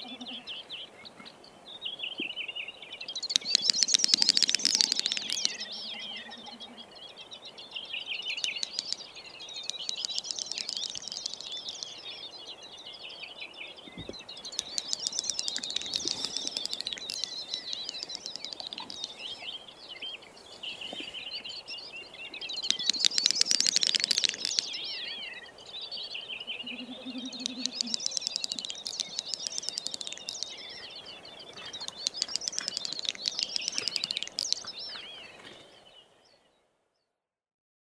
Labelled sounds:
Great Snipe (Gallinago media)
- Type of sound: lekking display mail